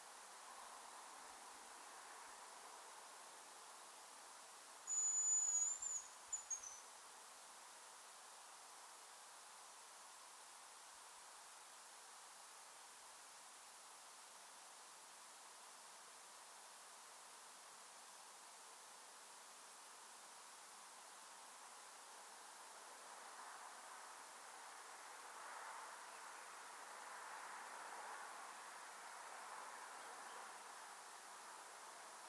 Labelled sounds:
Hazel Grouse (Tetrastes bonasia)
- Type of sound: song